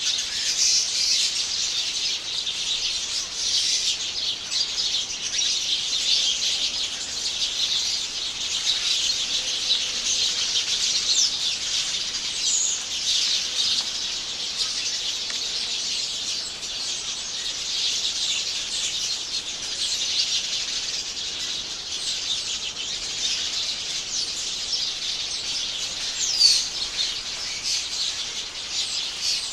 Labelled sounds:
House Sparrow (Passer domesticus)
- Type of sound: call